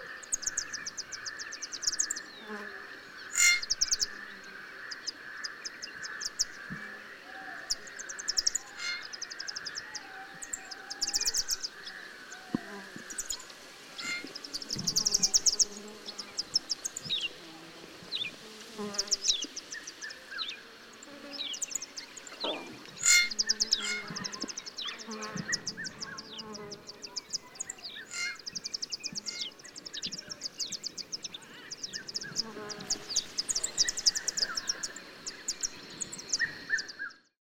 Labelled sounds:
Marsh Widowbird (Euplectes hartlaubi)
- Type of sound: call